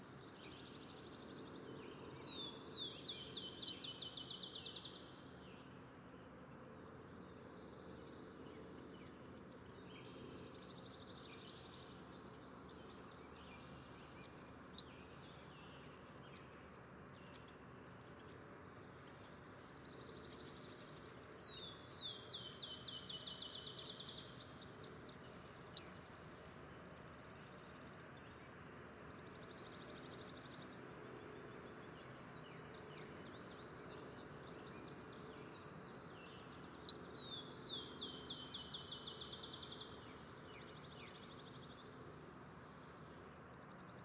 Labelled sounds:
Grasshopper Sparrow (Ammodramus savannarum)
- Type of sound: song
- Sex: male
- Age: adult
- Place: Woodmont Orchard Hollis, Hillsborough County, New Hampshire, United States
- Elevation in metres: 120
- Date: 2021-07-17 09:00